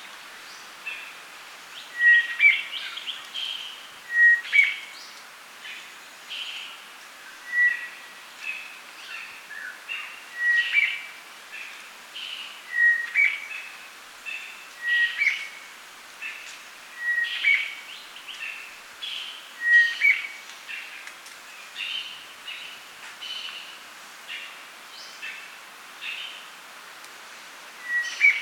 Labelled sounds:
Dark Batis (Batis crypta)
- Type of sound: call